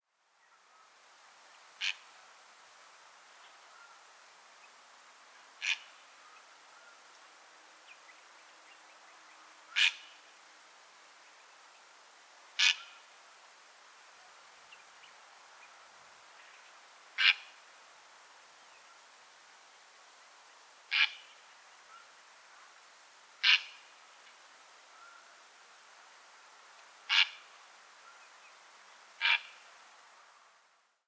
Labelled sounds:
Purple Heron (Ardea purpurea)
- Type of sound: nocturnal flight call
- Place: Alt Empordà (near Empuriabrava), Girona, Catalonia, Spain
- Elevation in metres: 0
- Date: 2022-04-16 03:00